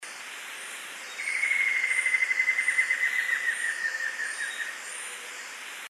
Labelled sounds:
Straight-billed Woodcreeper (Dendroplex picus)
- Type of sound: song
- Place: Igarapé Buritizal, Ilha do Curuá, Arquipélago do Bailique, Macapá, Amapá, Brazil
- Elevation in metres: 20
- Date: 1996-11-15 6:16
- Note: DCB 122-20a